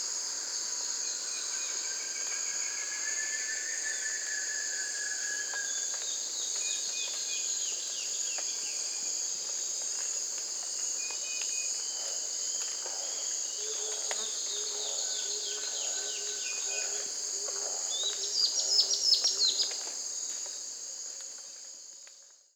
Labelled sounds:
Spot-backed Antbird (Hylophylax naevius)
- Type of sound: song